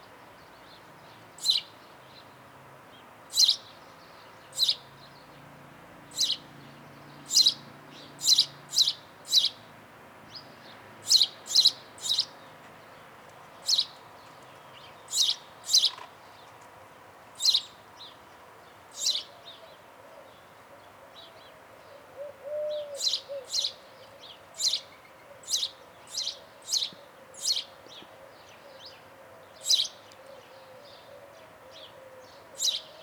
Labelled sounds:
Spanish Sparrow (Passer hispaniolensis)
- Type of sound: song